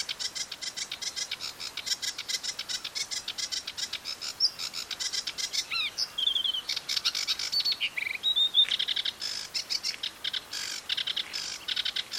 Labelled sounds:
Sedge Warbler (Acrocephalus schoenobaenus)
- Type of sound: song